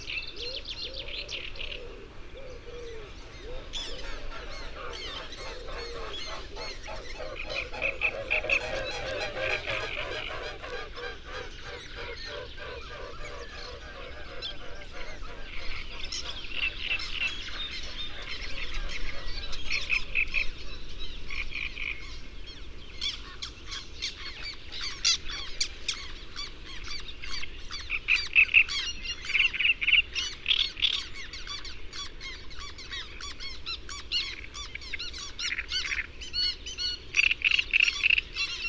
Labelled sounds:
Mute Swan (Cygnus olor)
- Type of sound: wing beats
- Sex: male
- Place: Gmina Tykocin (near Kiermusy), białostocki, Podlaskie Voivodeship, Poland
- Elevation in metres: 100
- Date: 2014-05-17 05:25
- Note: Mute swan fly by ... parabolic ... not filtered